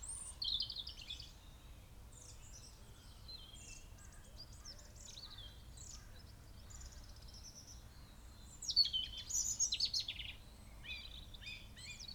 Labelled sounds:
European Robin (Erithacus rubecula)
- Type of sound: song